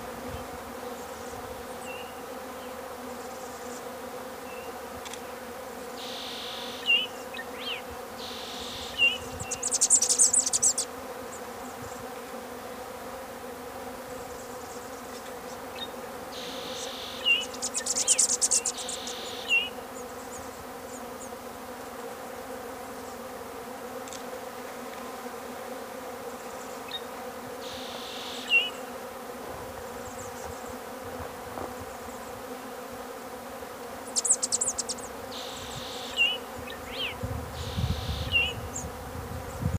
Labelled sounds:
Tamarugo Conebill (Conirostrum tamarugense)
- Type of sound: song